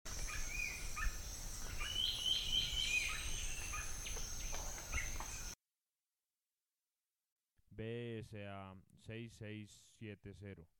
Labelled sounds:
White-cheeked Antbird (Gymnopithys leucaspis)
- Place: PNN Chiribiquete, cunaré- Amú, Colombia
- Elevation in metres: 350
- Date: 2001-01-02